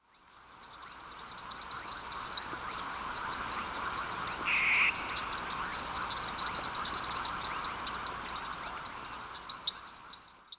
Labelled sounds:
American Barn Owl (Tyto furcata)
- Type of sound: song
- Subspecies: contempta
- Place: Caño Orosi, Finca Candalayes, Vereda Candalayes, Trinidad, Casanare, Colombia
- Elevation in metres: 180
- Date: 2012-07-13 18:50
- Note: sabana.Reference:OHMJPLFA420